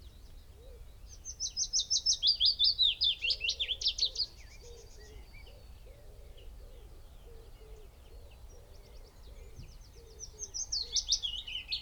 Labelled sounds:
Willow Warbler (Phylloscopus trochilus)
- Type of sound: song